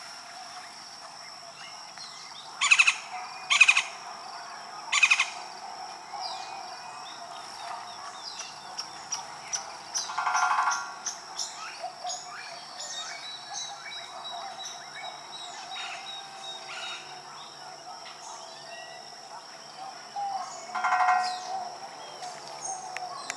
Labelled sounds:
Velasquez's Woodpecker (Melanerpes santacruzi)
- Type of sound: call, drumming
- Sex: male
- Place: Yucatan, Mexico
- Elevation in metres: 200
- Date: 2016-01-03 07:30
- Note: There were other species too, which I have not identified